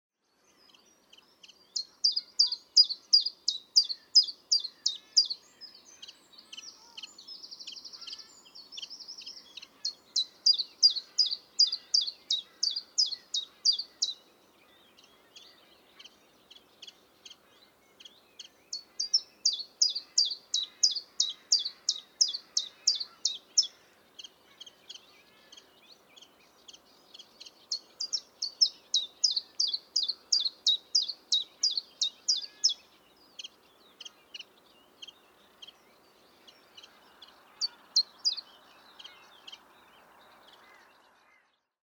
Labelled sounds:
Common Chiffchaff (Phylloscopus collybita)
- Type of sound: song
- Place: Mechels Broek, Mechelen, Antwerpen, Belgium
- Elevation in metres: 0
- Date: 2020-04-16 09:15